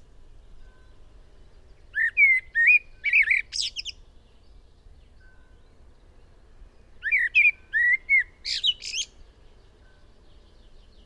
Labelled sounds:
Common Blackbird (Turdus merula)
- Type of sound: song